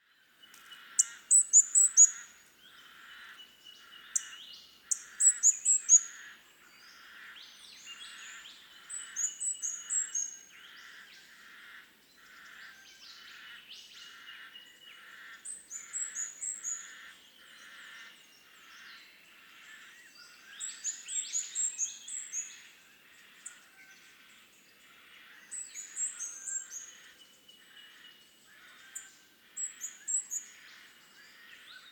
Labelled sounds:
White-browed Scrubwren (Sericornis frontalis)
- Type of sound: song
- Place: Barrington Tops, New South Wales, Australia
- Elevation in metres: 1400
- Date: 2014-11-03 09:00